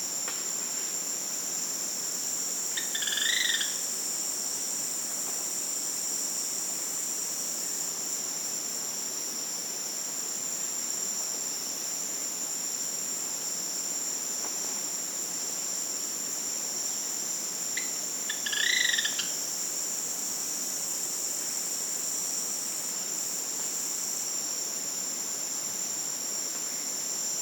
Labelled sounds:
White-eyed Tody-Tyrant (Hemitriccus zosterops)
- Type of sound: song